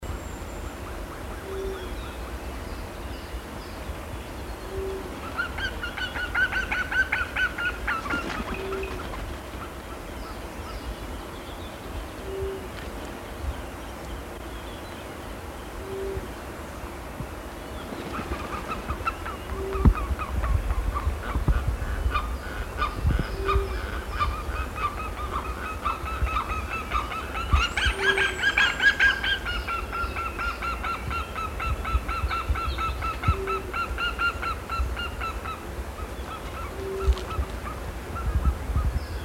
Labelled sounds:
Bearded Guan (Penelope barbata)
- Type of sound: call
- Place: Zamora-Chinchipe: above Río Blanco, Ecuador
- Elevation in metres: 2580
- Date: 2006-03-19 06:33
- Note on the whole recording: Group of 4 birds. Humid forest